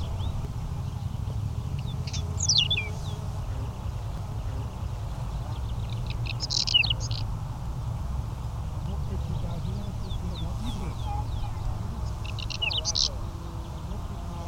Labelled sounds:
Whinchat (Saxicola rubetra)
- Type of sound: song